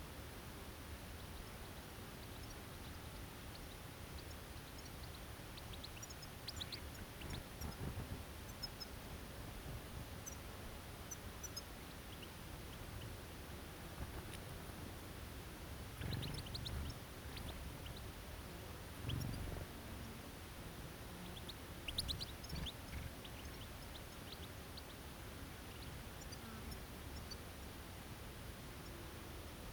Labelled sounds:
European Goldfinch (Carduelis carduelis)
- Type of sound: song
- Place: Arnhem, Arnhem, Gelderland, Netherlands
- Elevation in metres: 80
- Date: 2015-05-14 05:30